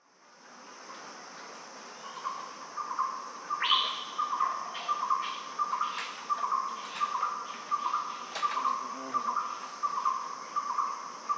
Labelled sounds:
Moustached Barbet (Psilopogon incognitus)
- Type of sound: song
- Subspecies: incognitus
- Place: Thor Tip Waterfall Trail, Kaeng Krachan NP, Thailand
- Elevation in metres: 550
- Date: 2017-12-13 16:00